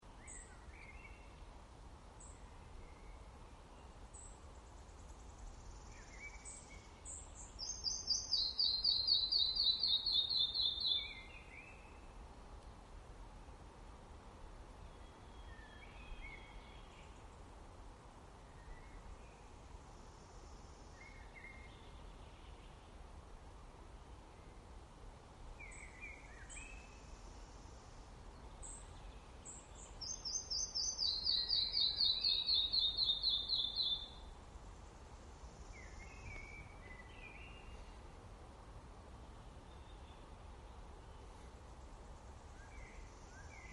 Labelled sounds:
Red-breasted Flycatcher (Ficedula parva)
- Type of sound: song
- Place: Jonsered, Partille Municipality, Västra Götalands län, Sweden
- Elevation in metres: 70
- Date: 2020-06-07 15:20